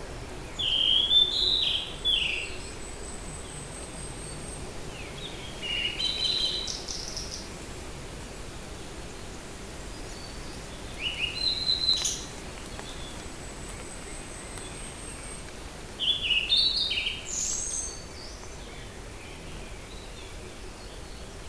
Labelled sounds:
Blue-and-white Flycatcher (Cyanoptila cyanomelana)
- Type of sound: song